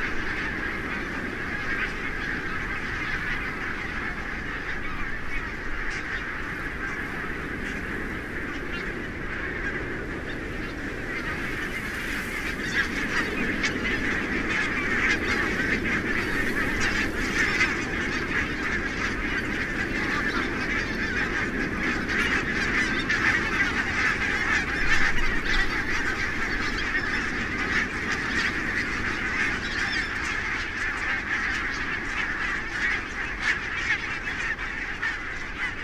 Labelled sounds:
Barnacle Goose (Branta leucopsis)